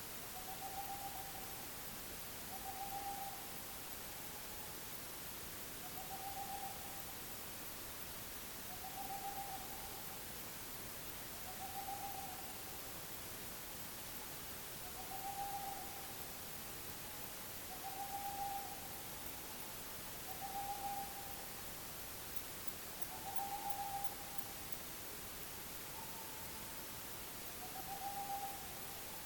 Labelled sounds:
Boreal Owl (Aegolius funereus)